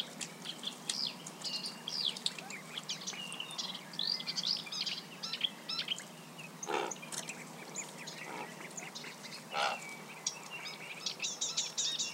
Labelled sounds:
Northern Raven (Corvus corax)
- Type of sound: call